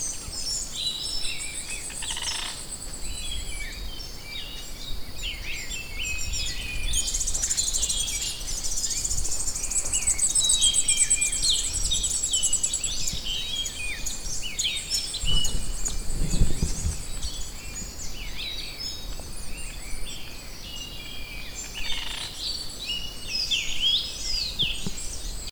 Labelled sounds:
Slaty Elaenia (Elaenia strepera)
- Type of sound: song